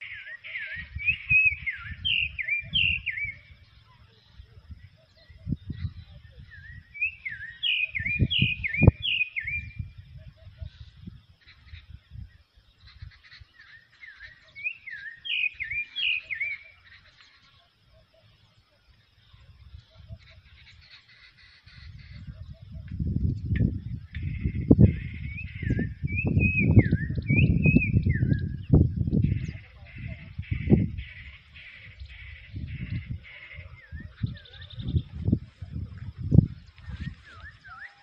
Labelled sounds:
Rüppell's Robin-Chat (Cossypha semirufa)
- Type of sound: imitation, song
- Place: Mandegee farm, oloitoktok, Kenya
- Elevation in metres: 1500
- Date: 2020-10-28 9:09
- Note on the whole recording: heard in the undegrowth near a stream